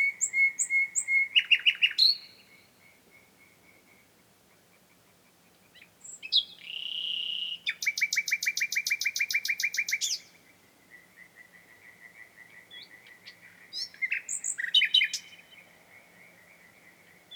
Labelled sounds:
Common Nightingale (Luscinia megarhynchos)
- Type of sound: song